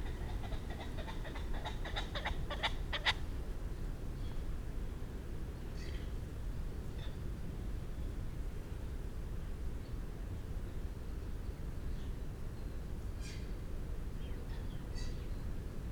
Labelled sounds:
Common Pheasant (Phasianus colchicus)
- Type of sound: call